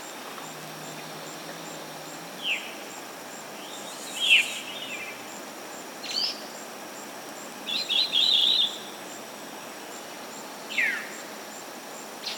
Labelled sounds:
Veery (Catharus fuscescens)